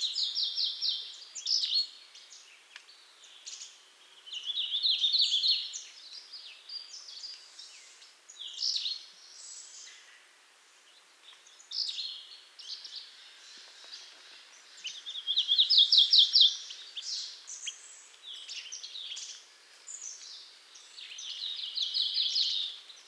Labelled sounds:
Mexican Chickadee (Poecile sclateri)
- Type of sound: call